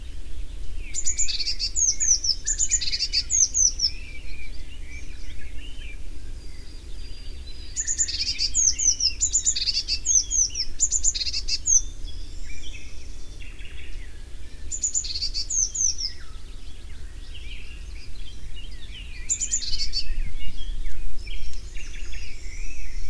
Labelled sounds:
Eurasian Blue Tit (Cyanistes caeruleus)
- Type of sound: song
- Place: Ferrières-les-Verreries, Hérault, Languedoc-Roussillon Midi-Pyrénées, France
- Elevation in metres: 320
- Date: 2013-05-26 10:00